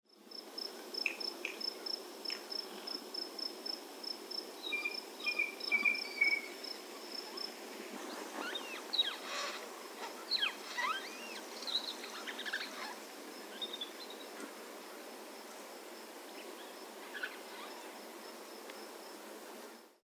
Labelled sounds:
Blue Jay (Cyanocitta cristata)
- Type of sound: call
- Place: Réserve du Pin Rigide, Le Haut-Saint-Laurent, Québec, Canada
- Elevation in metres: 70
- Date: 2014-05-31 17:59